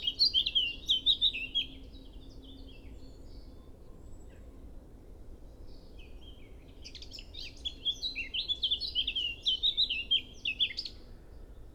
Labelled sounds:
Eurasian Blackcap (Sylvia atricapilla)
- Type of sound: song